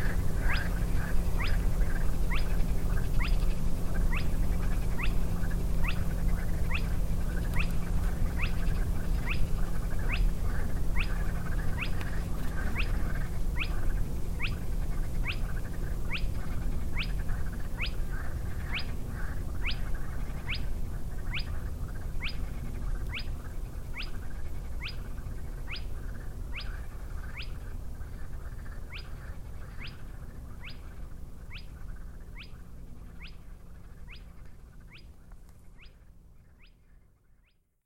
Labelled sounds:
Spotted Crake (Porzana porzana)
- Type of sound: call